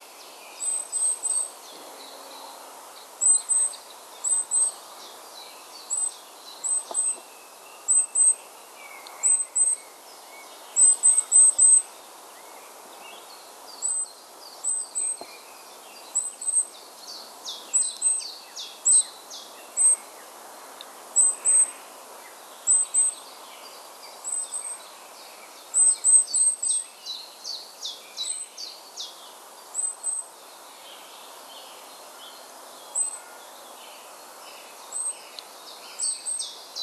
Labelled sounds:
Goldcrest (Regulus regulus)
- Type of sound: call
- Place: Siebentischwald, Augsburg, Bavarian Swabia, Bavaria, Germany
- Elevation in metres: 500
- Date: 2014-03-28 08:00